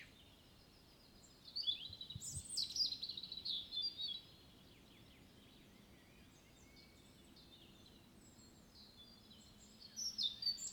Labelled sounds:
European Robin (Erithacus rubecula)
- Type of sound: song